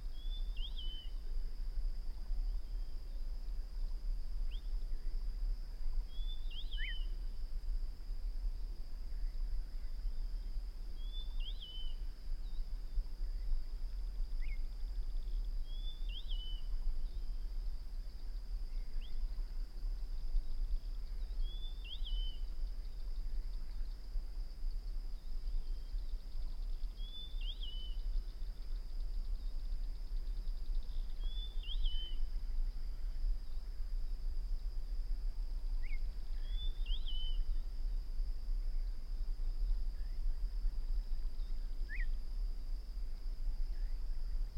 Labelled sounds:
Grey Monjita (Nengetus cinereus)
- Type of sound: dawn song